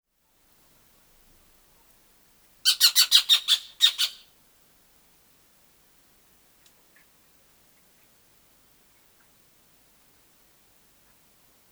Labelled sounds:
Little Owl (Athene noctua)
- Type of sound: call
- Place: Near Meltham, West Yorkshire, England, United Kingdom
- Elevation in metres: 220
- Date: 2022-04-02 01:58
- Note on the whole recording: Unattended recording nr nest site